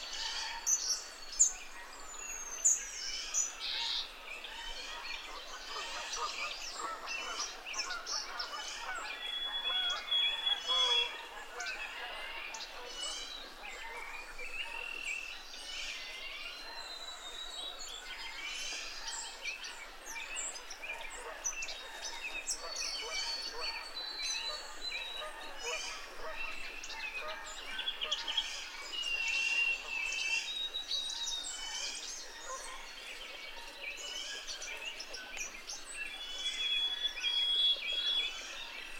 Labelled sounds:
Harris's Sparrow (Zonotrichia querula)